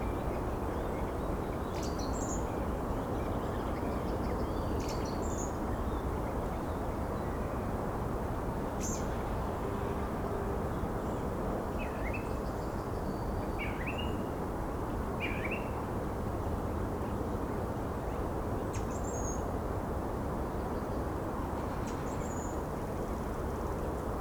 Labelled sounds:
Song Thrush (Turdus philomelos)
- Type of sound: song